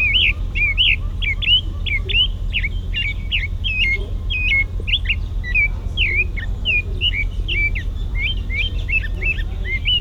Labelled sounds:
African Thrush (Turdus pelios)
- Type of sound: song